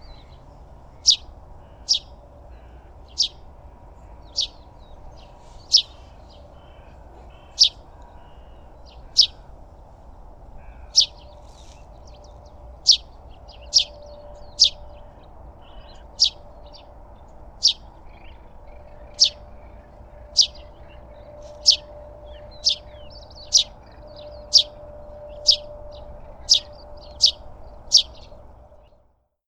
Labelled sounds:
Eurasian Tree Sparrow (Passer montanus)
- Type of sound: call